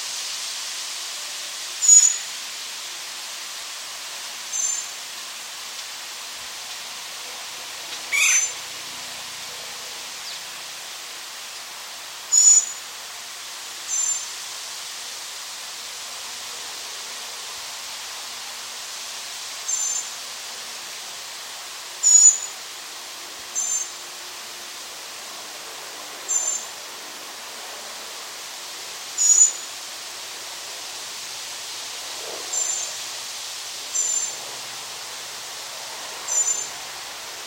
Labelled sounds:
Northern Mockingbird (Mimus polyglottos)
- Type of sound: call